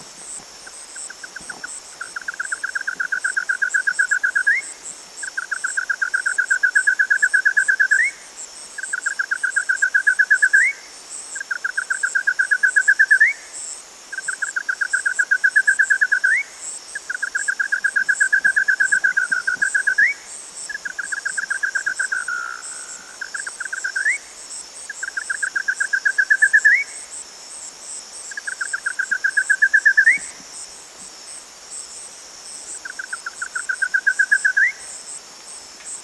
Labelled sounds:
Least Nighthawk (Chordeiles pusillus)
- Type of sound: song
- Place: Exaltacion, Yacuma, Departamento del Beni, Bolivia
- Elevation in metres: 150
- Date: 2022-04-21 06:10